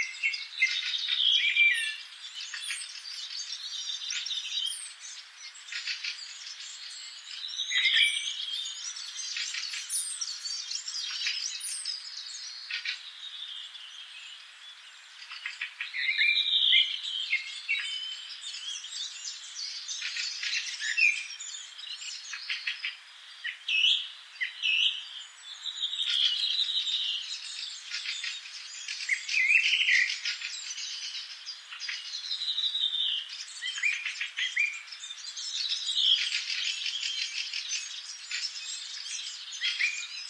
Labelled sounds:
Song Thrush (Turdus philomelos)
- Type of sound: song